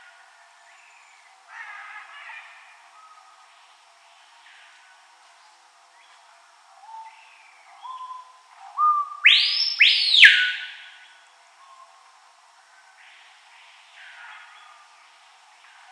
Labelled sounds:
Screaming Piha (Lipaugus vociferans)
- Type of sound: song